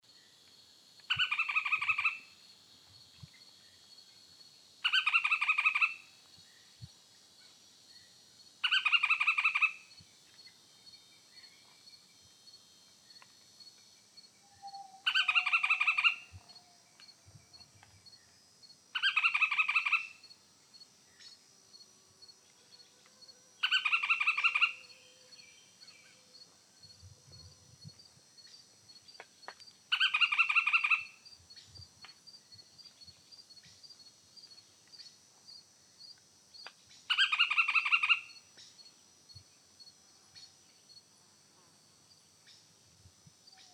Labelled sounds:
White-eyed Foliage-gleaner (Automolus leucophthalmus)
- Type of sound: song
- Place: Rio Preto, Itanhaém, São Paulo, Brazil
- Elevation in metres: 20
- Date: 2016-12-21 10:30